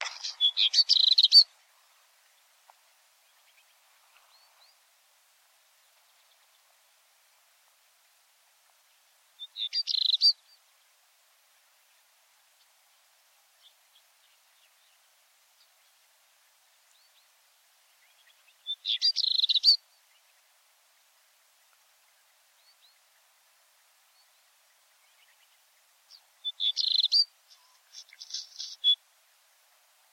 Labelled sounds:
Black Redstart (Phoenicurus ochruros)
- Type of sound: song
- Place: Xizang; near the Yellow River on the Tibetan Plateau, China
- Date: 2005-06-09
- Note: Previously published on AVoCet as AV4279. Certainty: seen. ID determined by: 100%. GPS: rough estimate. noise reduction